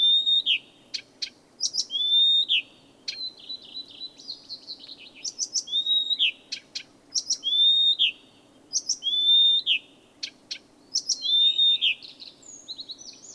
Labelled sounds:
Blyth's Reed Warbler (Acrocephalus dumetorum)